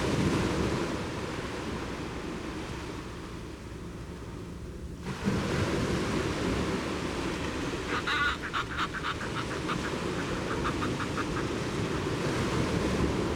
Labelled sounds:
Northern Fulmar (Fulmarus glacialis)
- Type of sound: call